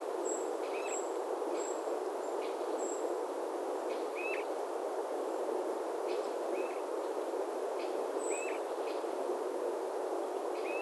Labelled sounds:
Eurasian Bullfinch (Pyrrhula pyrrhula)
- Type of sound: begging call
- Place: Siebentischwald, Augsburg, Bavarian Swabia, Bavaria, Germany
- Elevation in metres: 500
- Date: 2014-08-25 08:00